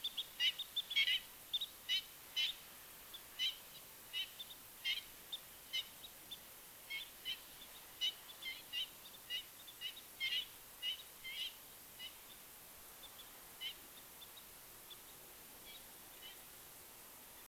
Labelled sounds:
Black-winged Stilt (Himantopus himantopus)